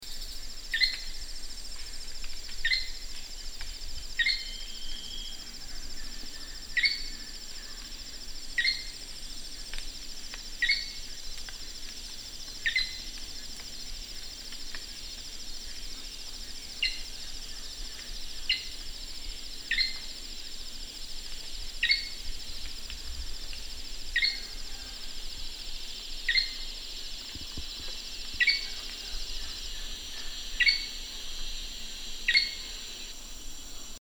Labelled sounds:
White-bellied Tody-Tyrant (Hemitriccus griseipectus)
- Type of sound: song
- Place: Parque Nacional Mapinguari, Porto Velho, Rondônia, Brazil
- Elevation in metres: 120
- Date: 2015-08-15 07:30